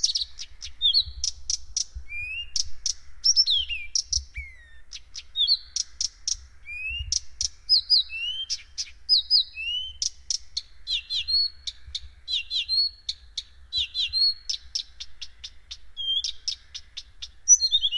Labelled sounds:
Blyth's Reed Warbler (Acrocephalus dumetorum)